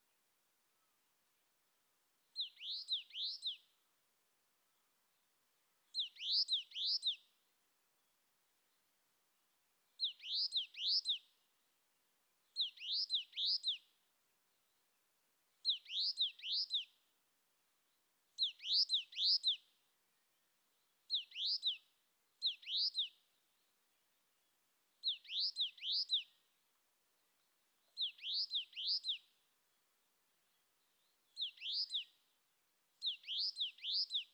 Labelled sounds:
Yellow-bellied Tit (Pardaliparus venustulus)
- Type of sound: song